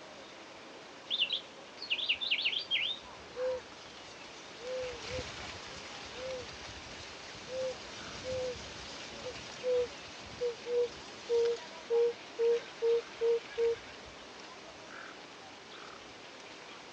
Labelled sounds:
Blue-spotted Wood Dove (Turtur afer)
- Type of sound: song